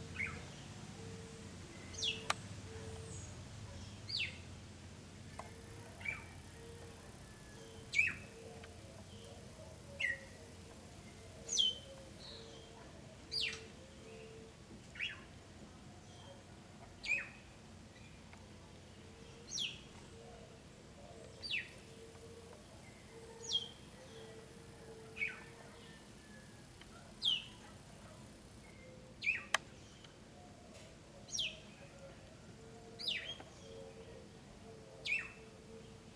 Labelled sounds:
Pearly-eyed Thrasher (Margarops fuscatus)
- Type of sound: song